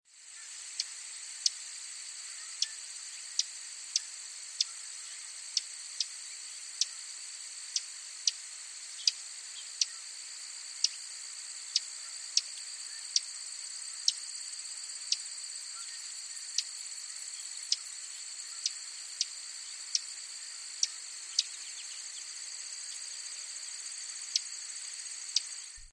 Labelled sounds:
Lincoln's Sparrow (Melospiza lincolnii)
- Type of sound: alarm call
- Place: Upper Moreland Township (near Bryn Athyn), Montgomery County, Pennsylvania, United States
- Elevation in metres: 80
- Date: 2010-10-02 09:00